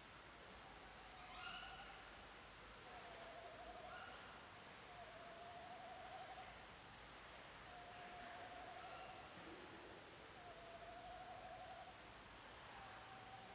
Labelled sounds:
Tawny Owl (Strix aluco)